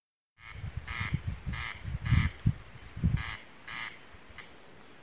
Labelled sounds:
Corn Crake (Crex crex)
- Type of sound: song
- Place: Bialowieza, Poland
- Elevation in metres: 170
- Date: 2017-07-10 04:30